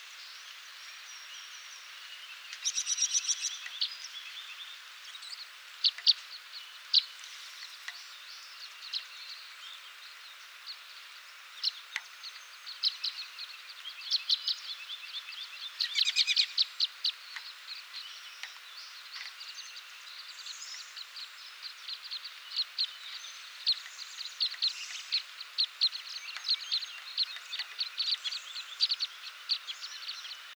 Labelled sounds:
Red Crossbill (Loxia curvirostra)
- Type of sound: call